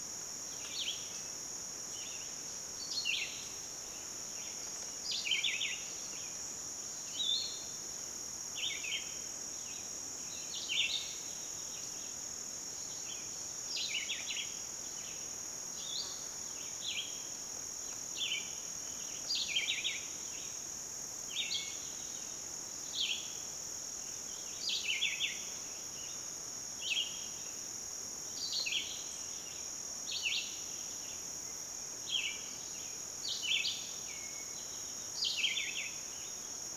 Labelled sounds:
Red-eyed Vireo (Vireo olivaceus)
- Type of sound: song
- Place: Marshall Township (near Wexford), Allegheny County, Pennsylvania, United States
- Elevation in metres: 360
- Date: 2011-08-07 08:00
- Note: Not modified. State Game Land No 203 in Wexford, but no exact coordinates. Deciduous forest